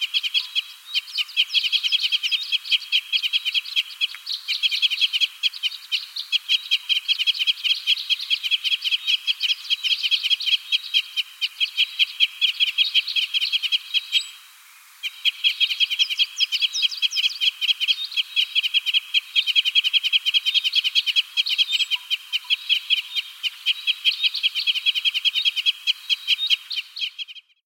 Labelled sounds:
Red Crossbill (Loxia curvirostra)
- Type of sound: call